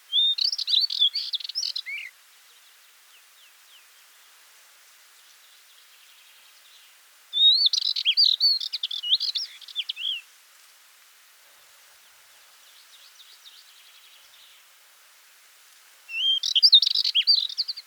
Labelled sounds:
Spectacled Warbler (Curruca conspicillata)
- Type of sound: song